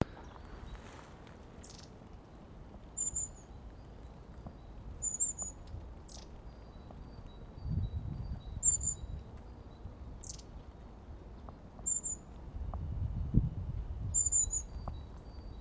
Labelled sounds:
Long-tailed Tit (Aegithalos caudatus)
- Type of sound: call
- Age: adult
- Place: Mykolaivs'kyi district, L'vivs'ka oblast, Ukraine
- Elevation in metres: 320
- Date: 2021-03-27 14:30